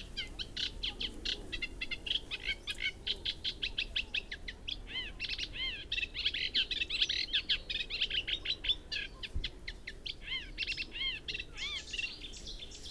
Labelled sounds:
Eurasian Reed Warbler (Acrocephalus scirpaceus)
- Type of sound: song